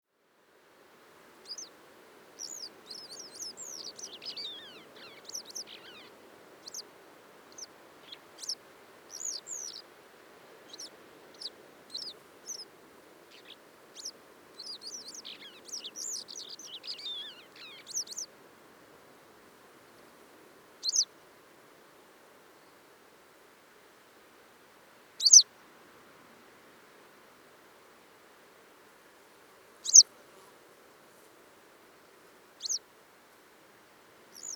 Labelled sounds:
Western Yellow Wagtail (Motacilla flava)
- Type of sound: song
- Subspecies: iberiae
- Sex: male
- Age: adult
- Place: Marismas de Caldebarcos, Carnota, Galicia, Spain
- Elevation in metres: 0
- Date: 2023-04-15 16:30
- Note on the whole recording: A male walk on the Caldebarcos dunes ridges uttering songs and calls